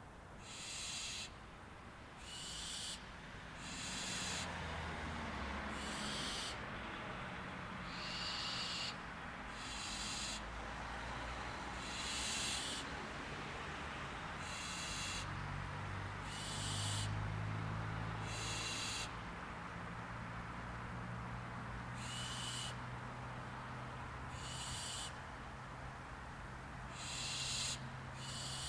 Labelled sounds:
Western Barn Owl (Tyto alba)